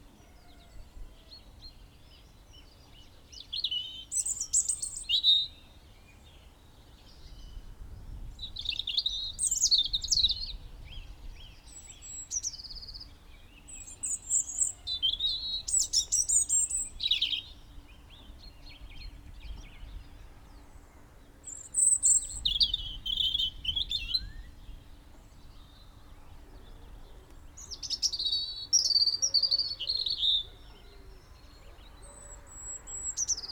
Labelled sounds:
European Robin (Erithacus rubecula)
- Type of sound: song